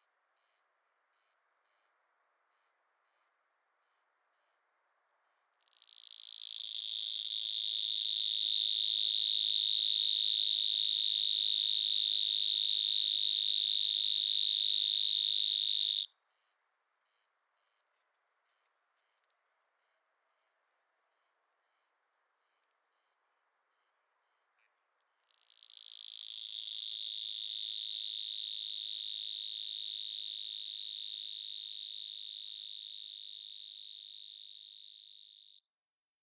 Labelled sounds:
Savi's Warbler (Locustella luscinioides)
- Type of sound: song